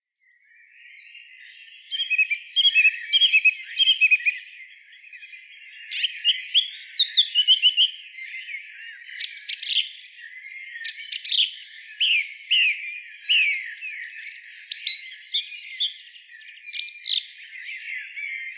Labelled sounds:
Song Thrush (Turdus philomelos)
- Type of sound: song
- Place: Essen-Werden, Ruhrgebiet, Nordrhein-Westfalen, Germany
- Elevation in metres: 90
- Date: 2017-05-14 05:00